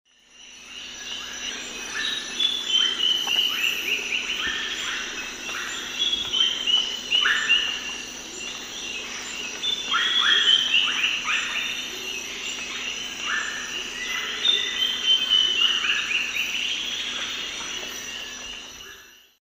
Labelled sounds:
Black-tailed Leaftosser (Sclerurus caudacutus)
- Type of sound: song
- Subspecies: brunneus
- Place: Sucumbíos: 'Sacha Lodge', n bank Río Napo, Ecuador
- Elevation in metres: 220